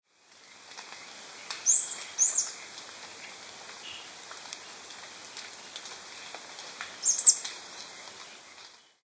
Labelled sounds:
Tawny-rumped Tyrannulet (Phyllomyias uropygialis)
- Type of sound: song
- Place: Esmeraldas: Cayapachupa, Cordillera de Toisán, Cotacachi-Cayapas Ecological Reserve, Ecuador
- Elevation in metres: 3100